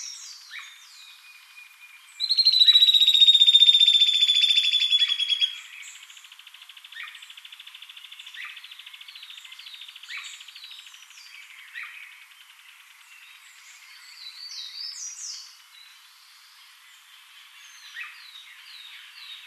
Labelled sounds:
Rufous-breasted Leaftosser (Sclerurus scansor)
- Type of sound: song
- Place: Caraca Monastery, Minas Gerais, Brazil
- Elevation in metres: 800
- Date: 2016-09-20 07:00